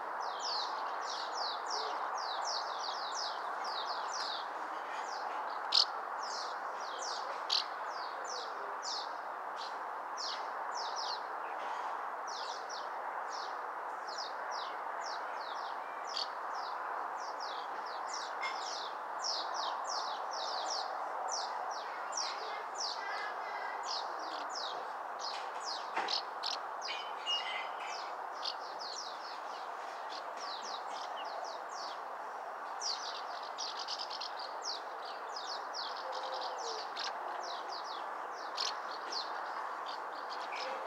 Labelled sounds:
Common House Martin (Delichon urbicum)
- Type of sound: flight call